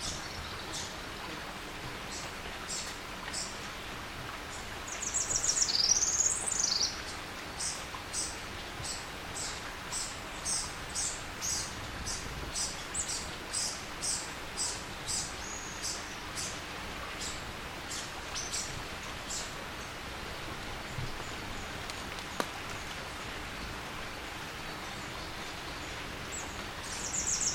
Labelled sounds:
Three-striped Warbler (Basileuterus tristriatus)